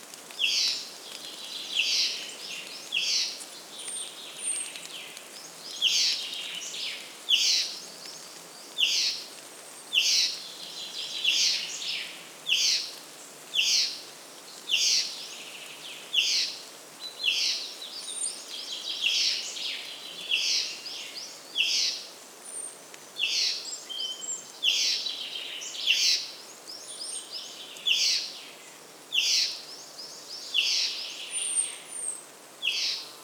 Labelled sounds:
Common Chaffinch (Fringilla coelebs)
- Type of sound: call